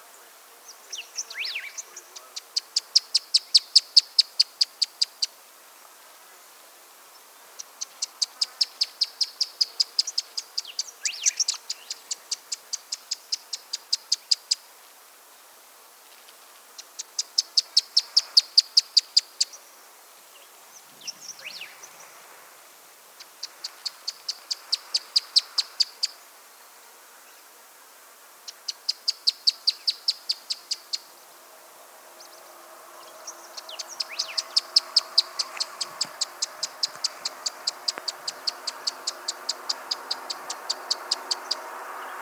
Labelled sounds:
Bolivian Earthcreeper (Tarphonomus harterti)
- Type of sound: song?